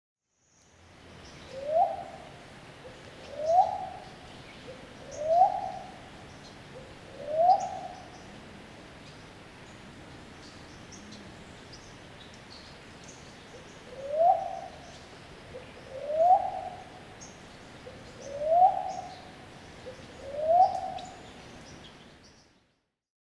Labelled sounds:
Brown Cuckoo-Dove (Macropygia phasianella)
- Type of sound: call
- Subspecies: phasianella
- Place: Way Way, New South Wales, Australia
- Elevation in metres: 130
- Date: 2013-07-10 09:30